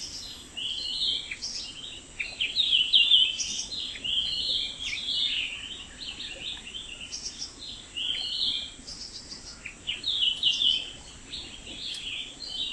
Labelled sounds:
Puff-backed Bulbul (Euptilotus eutilotus)
- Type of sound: song